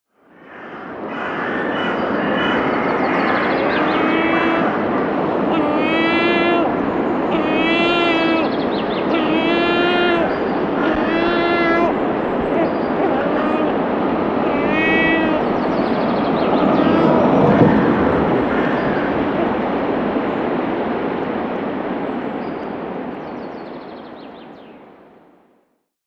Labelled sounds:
Yellow-legged Gull (Larus michahellis)
- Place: Kreisfreie Stadt München (near München), Oberbayern, Bayern, Germany
- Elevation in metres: 500
- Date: 2021-05-30 08:00